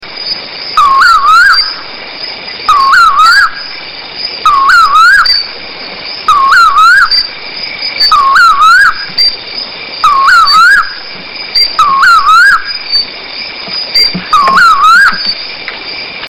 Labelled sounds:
Silky-tailed Nightjar (Antrostomus sericocaudatus)
- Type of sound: song
- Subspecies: sericocaudatus
- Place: Jundiá, Parque Nacional da Serra do Itajaí, Apiúna, Santa Catarina, Brazil
- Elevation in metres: 600
- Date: 2007-10-11 18:49